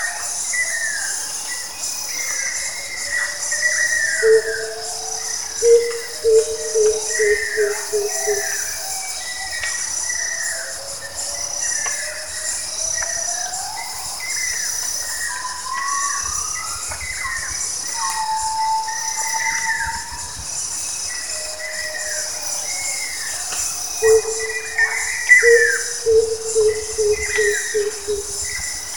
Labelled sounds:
Short-toed Coucal (Centropus rectunguis)
- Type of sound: song
- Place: Johor (near Mersing), Johor, Malaysia
- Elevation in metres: 0
- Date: 2017-08-20 06:50